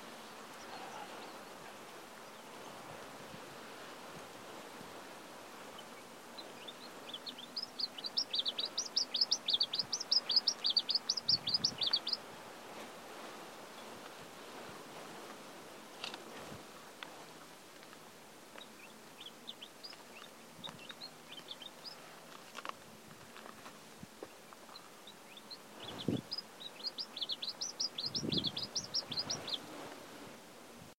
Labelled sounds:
Victorin's Warbler (Cryptillas victorini)
- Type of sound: song